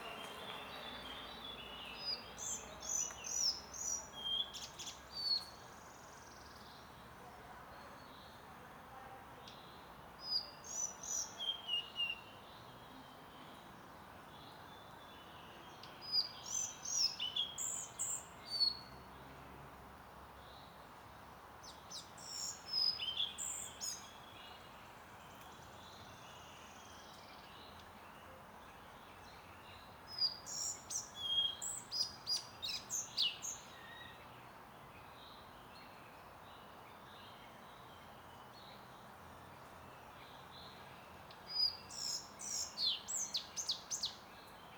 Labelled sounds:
Collared Flycatcher (Ficedula albicollis)
- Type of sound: song